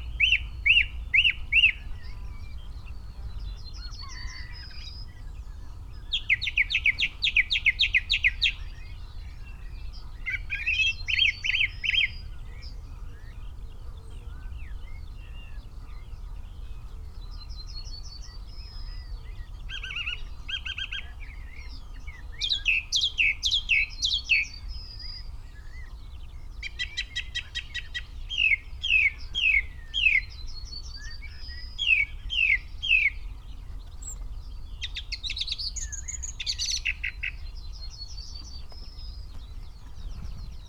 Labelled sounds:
Song Thrush (Turdus philomelos)
- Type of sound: song